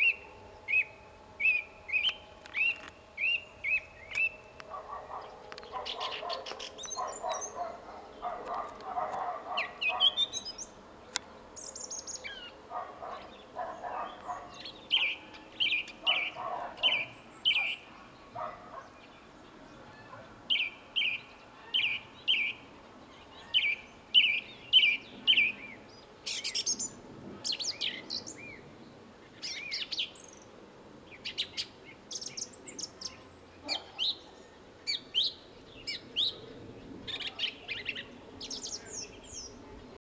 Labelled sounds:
Song Thrush (Turdus philomelos)
- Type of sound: song